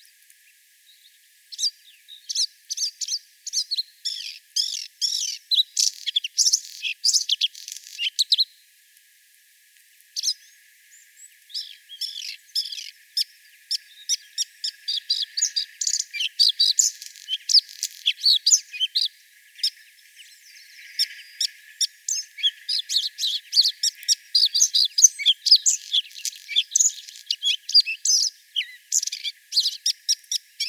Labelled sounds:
Bluethroat (Luscinia svecica)
- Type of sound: song